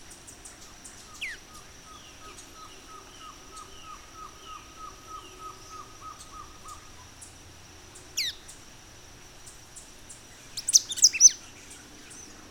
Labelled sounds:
White-lored Euphonia (Euphonia chrysopasta)
- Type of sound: call